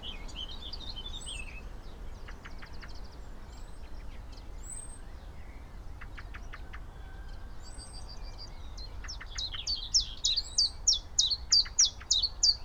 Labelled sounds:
Common Chiffchaff (Phylloscopus collybita)